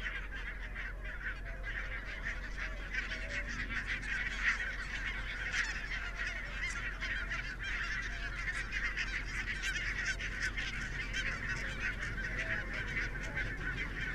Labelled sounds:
Barnacle Goose (Branta leucopsis)